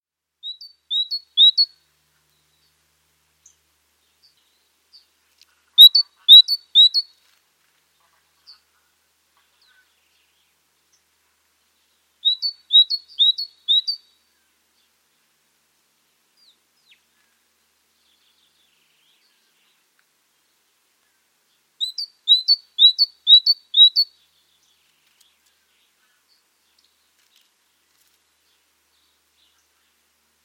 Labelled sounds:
Great Tit (Parus major)
- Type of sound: song
- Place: Levanger, Nord-Trøndelag, Norway
- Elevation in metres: 170
- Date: 2017-04-29 14:00